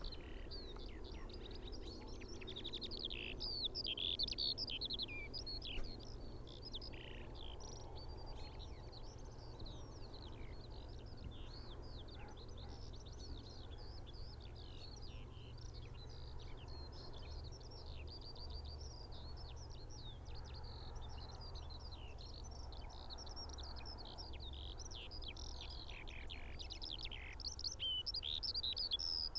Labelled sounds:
Eurasian Skylark (Alauda arvensis)
- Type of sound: song
- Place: Ryedale District, (near Weaverthorpe), North Yorkshire, England, United Kingdom
- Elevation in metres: 110
- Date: 2021-04-22 07:36